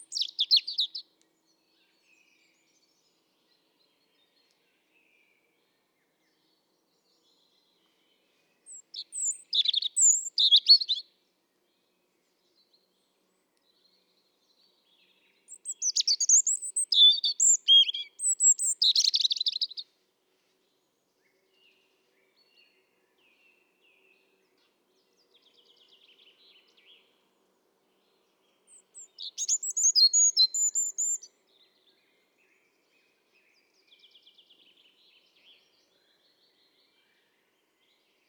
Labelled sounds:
European Robin (Erithacus rubecula)
- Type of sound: song